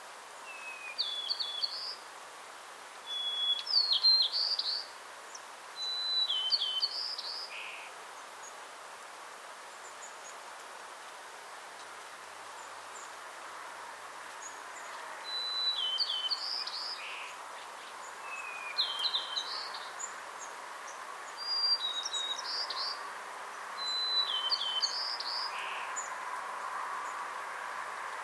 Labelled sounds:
White-crowned Sparrow (Zonotrichia leucophrys)
- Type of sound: song